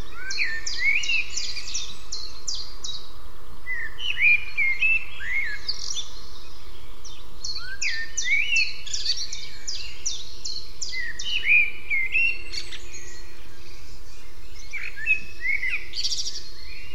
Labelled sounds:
Common Blackbird (Turdus merula)